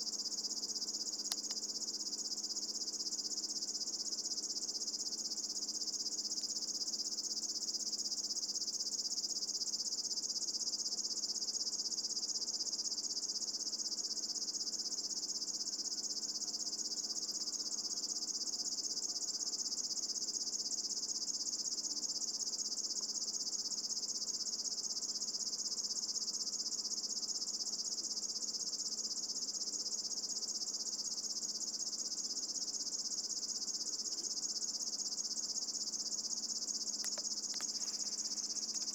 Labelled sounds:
River Warbler (Locustella fluviatilis)
- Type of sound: song